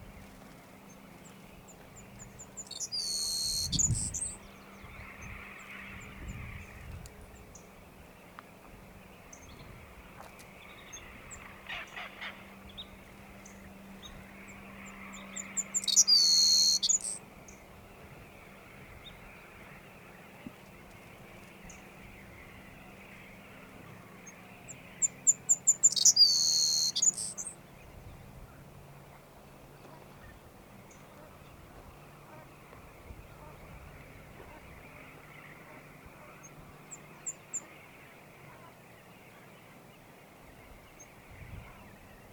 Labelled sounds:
Savannah Sparrow (Passerculus sandwichensis)
- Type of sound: song